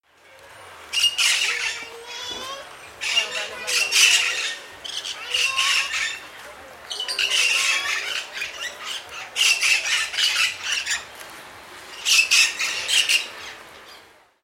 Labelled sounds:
Short-tailed Parrot (Graydidascalus brachyurus)
- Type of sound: call
- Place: Cayenne, Place des Amandiers, French Guiana
- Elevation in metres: 0
- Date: 2019-10-06 17:30